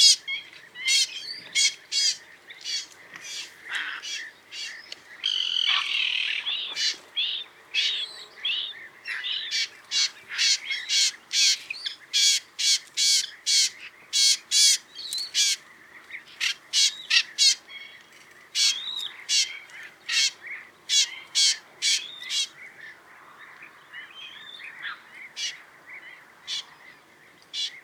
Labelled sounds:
Eurasian Reed Warbler (Acrocephalus scirpaceus)